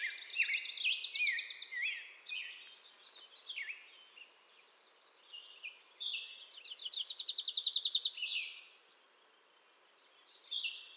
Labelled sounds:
Grace's Warbler (Setophaga graciae)